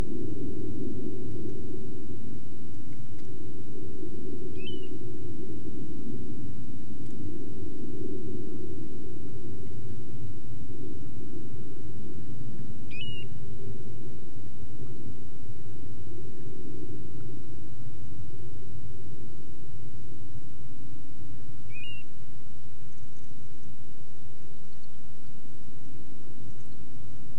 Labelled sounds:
European Golden Plover (Pluvialis apricaria)
- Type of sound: nocturnal flight call
- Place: Tacumshane, Wexford, County Wexford, Ireland
- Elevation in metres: 0
- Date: 2022-01-22 5:00